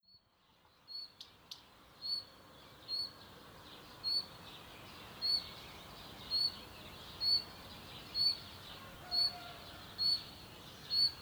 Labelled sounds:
Common Redstart (Phoenicurus phoenicurus)
- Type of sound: call, "heet", "tick"
- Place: Villa Mattoni, TE, Italy
- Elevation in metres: 260
- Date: 2021-05-26 06:00